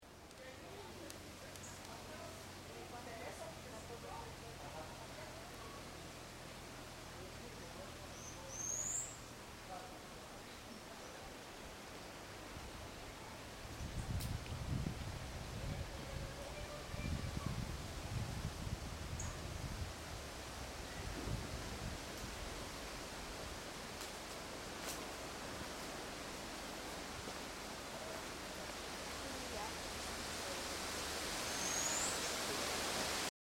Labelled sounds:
Eye-ringed Flatbill (Rhynchocyclus brevirostris)
- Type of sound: call
- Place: Parque Nacional Cerro Verde, El Salvador
- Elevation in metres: 2000
- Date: 2013-12-25 12:30
- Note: Bird sings (calls) at 0:08 and 0:31. Not seen, but call matches other recordings of this species, and the species has been known to be resident at this location for decades